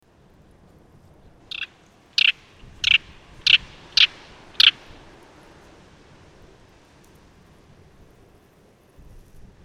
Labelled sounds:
Cobb's Wren (Troglodytes cobbi)
- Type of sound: call
- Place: Carcass Island, Falkland Islands, United Kingdom
- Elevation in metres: 10
- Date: 2015-02-07 17:10
- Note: natural vocalization; calls from a bird in tall, dense bunchgrass at the edge of a sandy beach